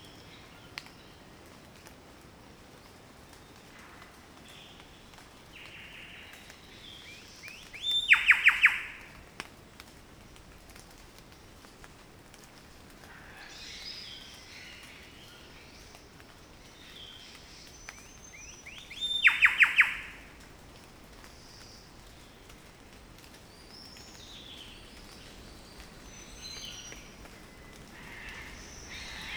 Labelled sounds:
Bower's Shrikethrush (Colluricincla boweri)
- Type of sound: song